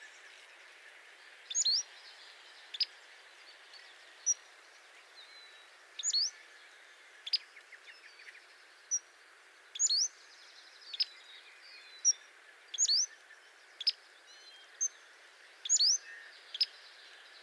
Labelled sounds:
Pacific-slope Flycatcher (Empidonax difficilis)